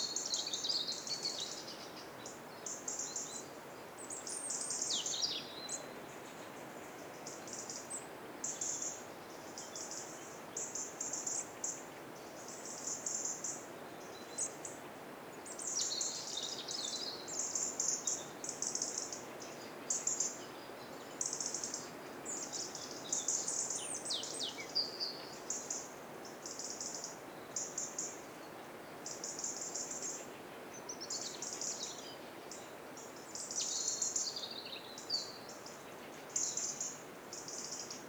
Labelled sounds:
European Robin (Erithacus rubecula)
- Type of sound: song